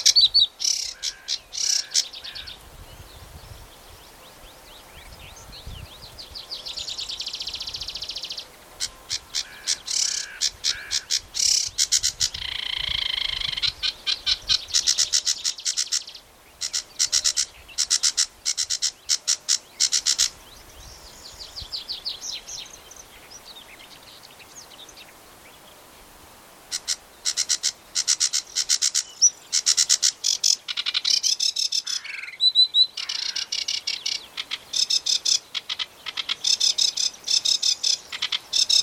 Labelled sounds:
Sedge Warbler (Acrocephalus schoenobaenus)
- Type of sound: song